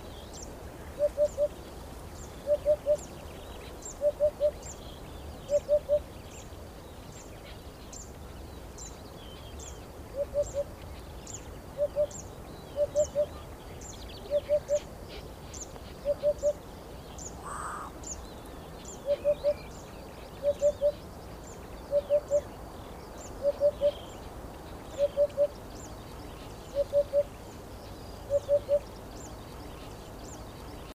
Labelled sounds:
Eurasian Hoopoe (Upupa epops)
- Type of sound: song